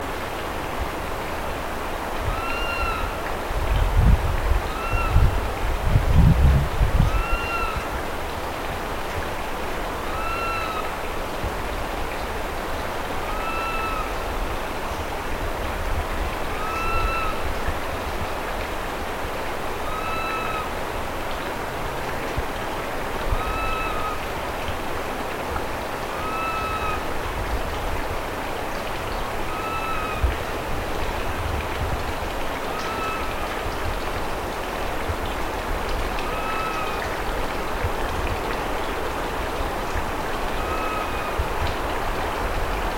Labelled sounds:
Northern Saw-whet Owl (Aegolius acadicus)
- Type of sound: alarm call
- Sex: male
- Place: Twilight Campground entrance road, Pinaleno Mountains, Graham County, Arizona, United States
- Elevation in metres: 2300
- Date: 2017-01-07 06:38
- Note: Agitation whines heard in response to playback. Obtained in morning twilight about 40 minutes before sunrise. Identified as a male by extensive toots that the bird made after this recording ended. Equipment: Sony PCM-M10 recorder and a Sennheiser ME67 microphone with the low-cut filter off. Unfortunately, the sensitivity on the PCM-M10 was bumped to the "low" setting so I amplified the recording by 30 dB to make it easier to hear. The file was also trimmed at both ends. Habitat: montane forest with a mixture of pines, oaks, and alders. North side of the Pinaleno Range (also known locally as Mt. Graham)